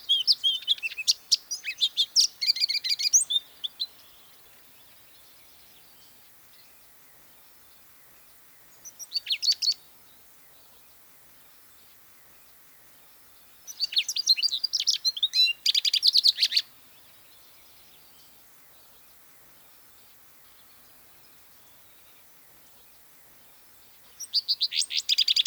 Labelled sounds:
Lawrence's Goldfinch (Spinus lawrencei)
- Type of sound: song